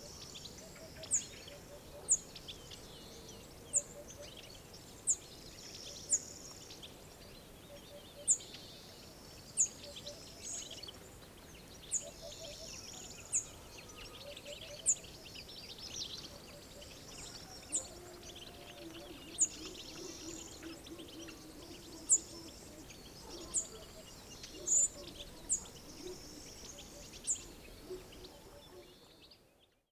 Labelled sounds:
Cirl Bunting (Emberiza cirlus)
- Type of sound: alarm call